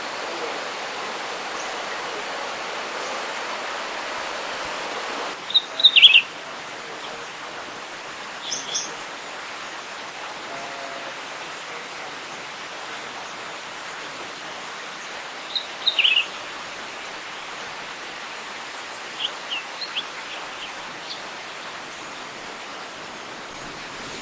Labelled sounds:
Blue-winged Leafbird (Chloropsis moluccensis)
- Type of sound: call, song
- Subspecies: moluccensis
- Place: Ulu Kenas, Manong, Kuala Kangsar, Perak, Malaysia
- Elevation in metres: 110
- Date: 2013-08-31 10:00
- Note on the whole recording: Filtered for water noise, birds feeding on fruits in a tree next to a stream